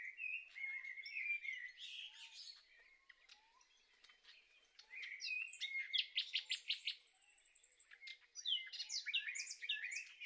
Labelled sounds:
Common Blackbird (Turdus merula)
- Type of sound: dawn song, song
- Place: Hotel El Horcajo (near Montecorto), Málaga, Andalusia, Spain
- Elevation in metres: 440
- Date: 2023-04-19 05:30